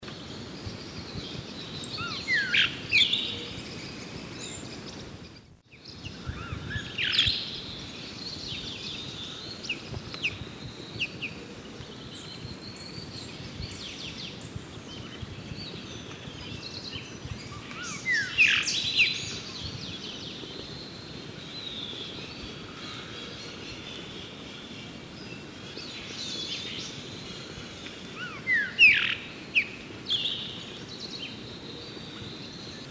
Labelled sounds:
Streaked Saltator (Saltator striatipectus)
- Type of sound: song
- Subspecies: flavidicollis
- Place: Loja: Tambo Negro 10 km E Macará, Ecuador
- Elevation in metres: 650
- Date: 1991-02-04